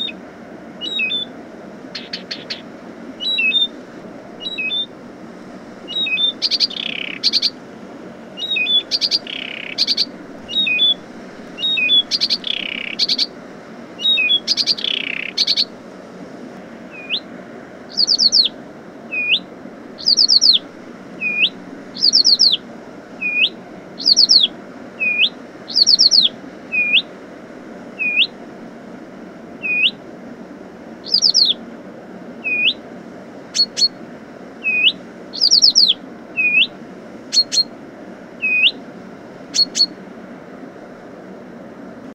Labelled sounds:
Blyth's Reed Warbler (Acrocephalus dumetorum)
- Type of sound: song